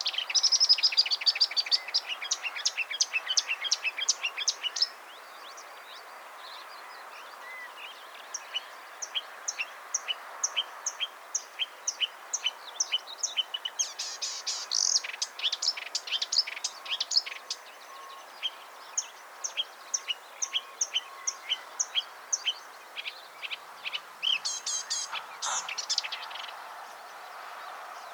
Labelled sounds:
Marsh Warbler (Acrocephalus palustris)
- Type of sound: song